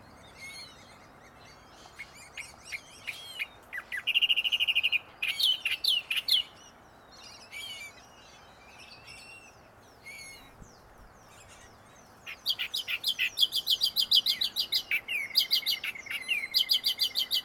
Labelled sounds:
Australian Reed Warbler (Acrocephalus australis)
- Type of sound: song